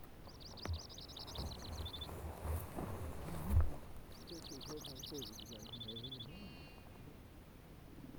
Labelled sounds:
Ochre-breasted Pipit (Anthus nattereri)
- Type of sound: song
- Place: São Roque de Minas, Minas Gerais, Brazil
- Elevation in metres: 1500
- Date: 2019-10-24 10:07